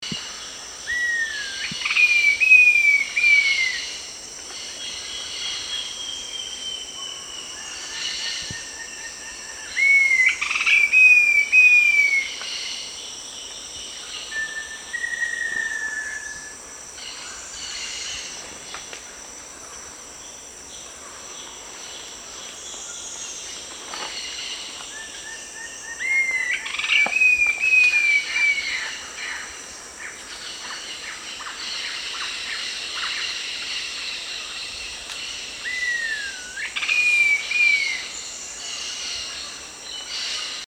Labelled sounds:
Dusky-tailed Flatbill (Ramphotrigon fuscicauda)
- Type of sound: song
- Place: Rio Chandless - Parque Estadual Chandless, Manoel Urbano - Acre, Brazil
- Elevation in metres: 180
- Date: 2019-05-07 07:00